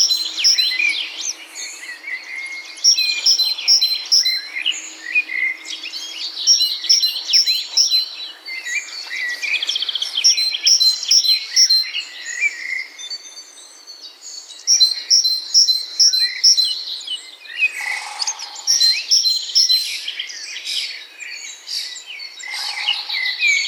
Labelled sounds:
Great Tit (Parus major)